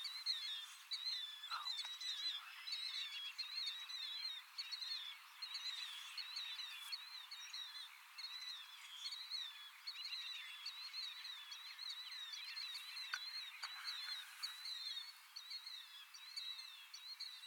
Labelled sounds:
Killdeer (Charadrius vociferus)
- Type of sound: call